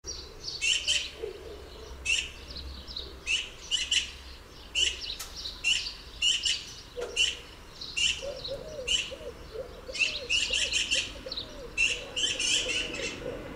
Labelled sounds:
Eurasian Magpie (Pica pica)
- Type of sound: call
- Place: Rende (near Santo Stefano), Province of Cosenza, Calabria, Italy
- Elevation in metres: 320
- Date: 2013-07-09 17:30